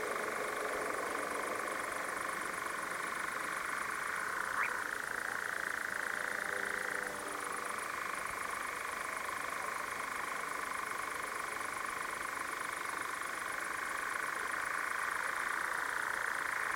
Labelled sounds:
European Nightjar (Caprimulgus europaeus)
- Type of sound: song